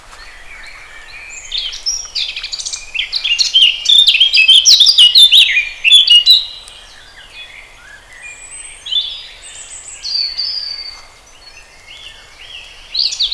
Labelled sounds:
Eurasian Blackcap (Sylvia atricapilla)
- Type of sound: song
- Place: Northaw, Herts, United Kingdom
- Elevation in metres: 120
- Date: 2023-05-19 06:09